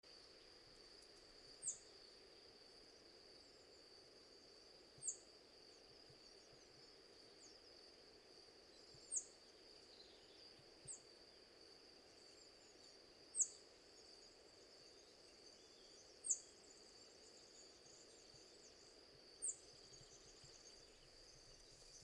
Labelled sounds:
Rock Bunting (Emberiza cia)
- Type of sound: call
- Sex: male
- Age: adult
- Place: Hayedo de Montegrande (near Páramo), Asturias, Principado de Asturias, Spain
- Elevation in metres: 1200
- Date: 2021-06-26 20:30